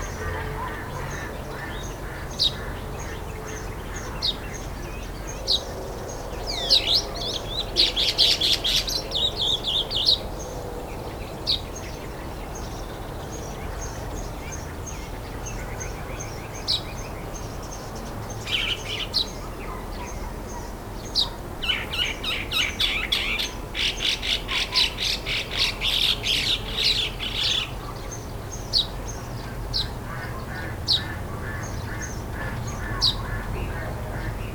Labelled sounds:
Daurian Starling (Agropsar sturninus)